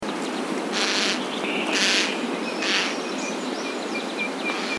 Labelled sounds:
Chestnut-bellied Rock Thrush (Monticola rufiventris)
- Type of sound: flight call
- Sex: female
- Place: Mishmi Hills, nr Tawarigaon (1), Arunachal Pradesh, India
- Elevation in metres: 900
- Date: 2013-04-12 12:46
- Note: female calling as it flew off